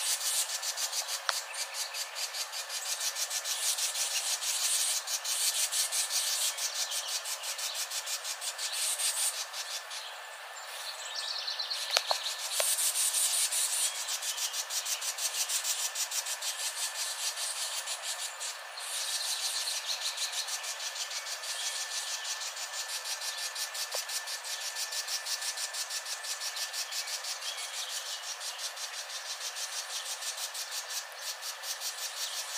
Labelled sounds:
Carolina Wren (Thryothorus ludovicianus)
- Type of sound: alarm call